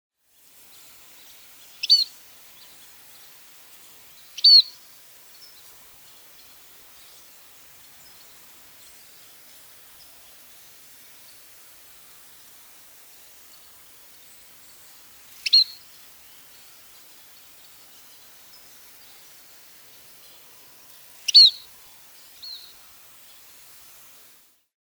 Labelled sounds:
Scaly-breasted Munia (Lonchura punctulata)
- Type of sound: call, flight call
- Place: El Camino Memorial - Sorrento Valley (near San Diego), San Diego County, California, United States
- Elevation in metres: 50
- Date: 2020-08-15 10:57